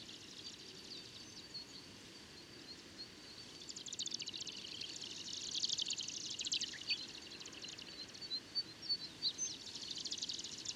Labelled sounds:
Marsh Grassbird (Helopsaltes pryeri)